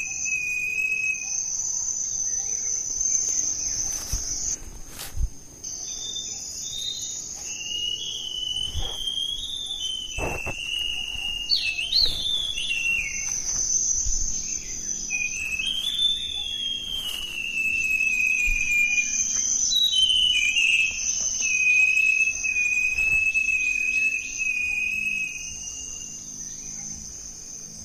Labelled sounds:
Black Shama (Copsychus cebuensis)
- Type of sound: song